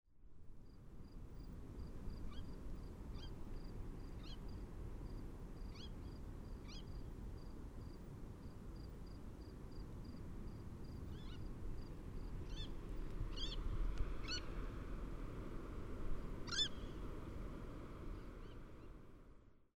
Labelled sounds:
Eleonora's Falcon (Falco eleonorae)
- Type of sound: call
- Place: Lampedusa, Sicily, Italy
- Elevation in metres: 20
- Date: 2015-10-10 19:00
- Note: Birds (mostly adults) flying after sunset probably catching flying insects